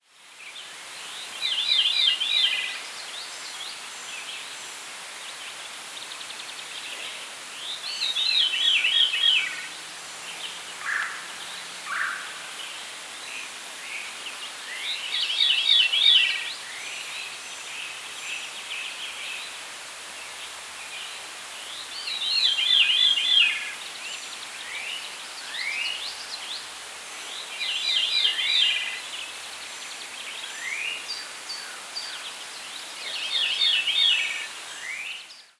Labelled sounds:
Veery (Catharus fuscescens)
- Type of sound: song
- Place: Murphy-Hanrehan Park Reserve, Dakota, Minnesota, United States
- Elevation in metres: 280
- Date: 2011-05-28 11:36